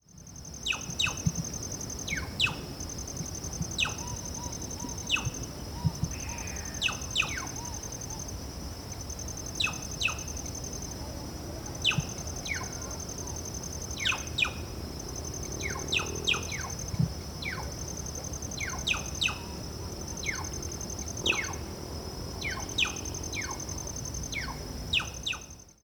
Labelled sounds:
Plush-crested Jay (Cyanocorax chrysops)
- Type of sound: call
- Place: Jardin Botanico Santa Cruz, Bolivia
- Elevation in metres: 400
- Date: 2015-09-12 16:00